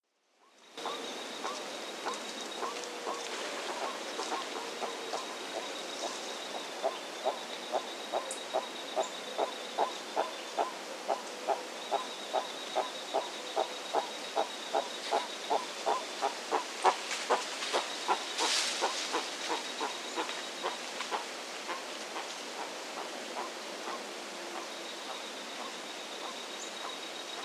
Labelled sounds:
Rusty-margined Guan (Penelope superciliaris)
- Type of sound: call
- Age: adult
- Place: Parque Estadual Lago Azul, Campo Mourão, Paraná, Brazil
- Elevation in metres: 650
- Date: 2020-07-25 09:00